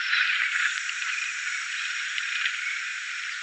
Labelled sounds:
Striped Kingfisher (Halcyon chelicuti)
- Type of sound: song
- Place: Nairobi National Park (near Nairobi), Nairobi, Kenya
- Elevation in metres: 1600
- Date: 2022-04-23 14:30